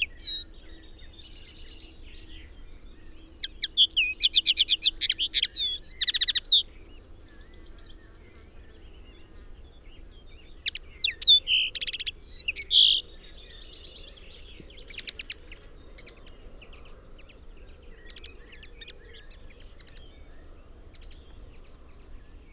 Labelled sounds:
Common Linnet (Linaria cannabina)
- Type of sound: song